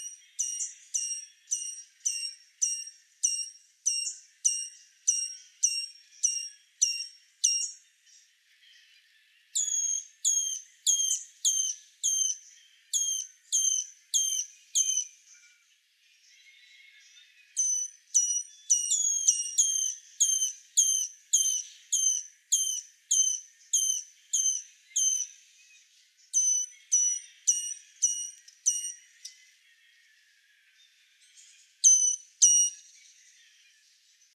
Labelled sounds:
Violet-crowned Hummingbird (Leucolia violiceps)
- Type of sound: song